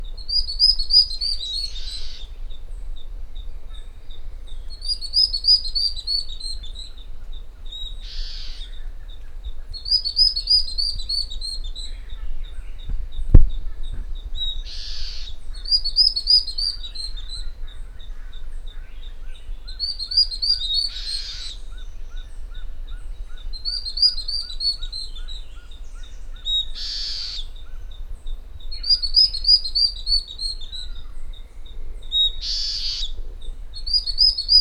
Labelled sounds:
White-bibbed Antbird (Myrmoderus loricatus)
- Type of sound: song
- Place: Macarani, Bahia, Brazil
- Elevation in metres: 320
- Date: 2016-09-21 10:00